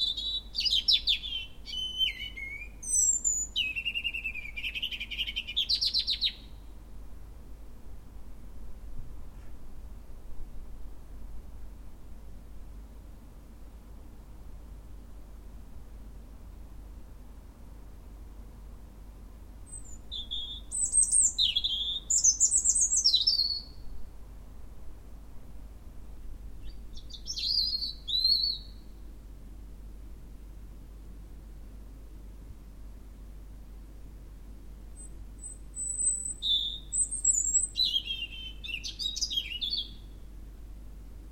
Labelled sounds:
European Robin (Erithacus rubecula)
- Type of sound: song